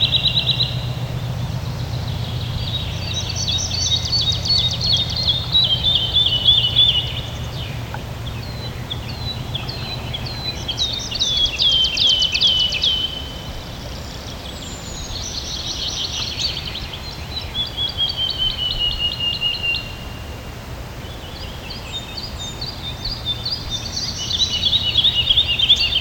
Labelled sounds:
Woodlark (Lullula arborea)
- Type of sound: song